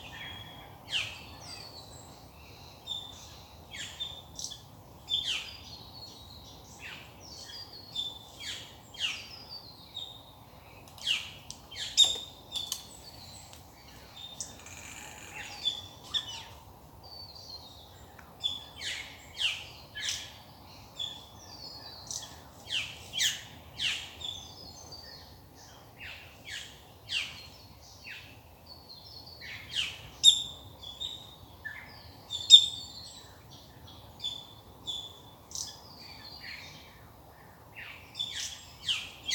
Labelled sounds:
Australasian Figbird (Sphecotheres vieilloti)